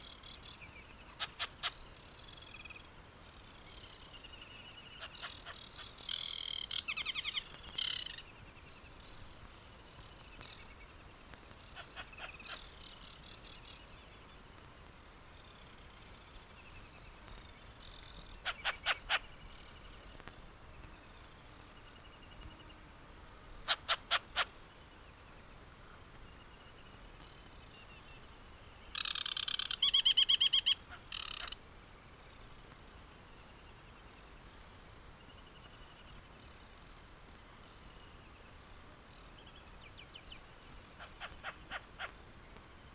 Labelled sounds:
Short-eared Owl (Asio flammeus)